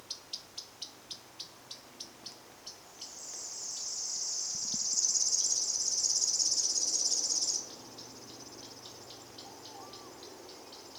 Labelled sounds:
River Warbler (Locustella fluviatilis)
- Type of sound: call, song
- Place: Enköping Municipality, Uppsala län, Sweden
- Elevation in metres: 30
- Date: 2021-06-11 22:00
- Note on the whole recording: High pass filter 300 hz